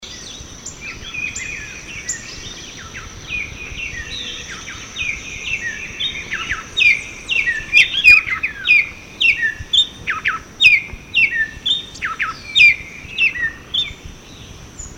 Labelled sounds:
Yellow-tailed Oriole (Icterus mesomelas)
- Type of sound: duet
- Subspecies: taczanowskii
- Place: Manabí: Río Ayampe, Ecuador
- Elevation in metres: 50
- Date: 1991-12-31